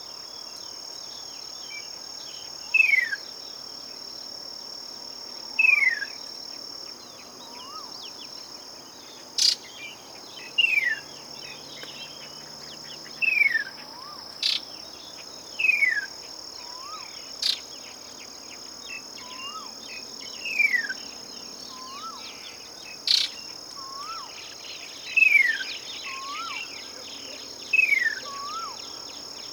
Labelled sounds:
Chestnut-capped Babbler (Timalia pileata)
- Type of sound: call, song
- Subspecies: smithi
- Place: Chiang Dao paddies, Thailand
- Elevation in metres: 390
- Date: 2016-02-29 08:34
- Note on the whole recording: First call at 0:09